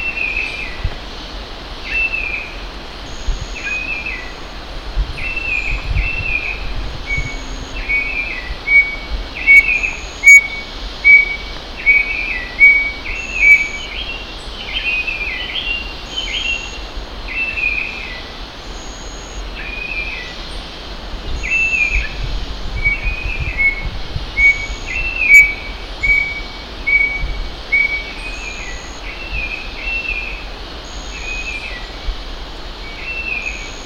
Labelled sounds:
Stripe-breasted Wren (Cantorchilus thoracicus)
- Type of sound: song